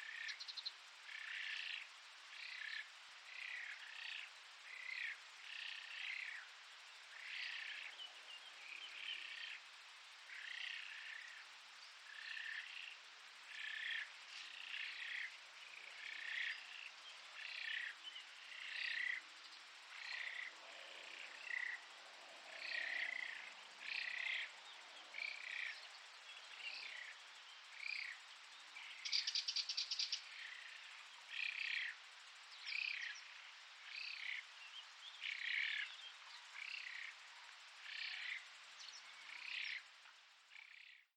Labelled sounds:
Eurasian Spoonbill (Platalea leucorodia)
- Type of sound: begging call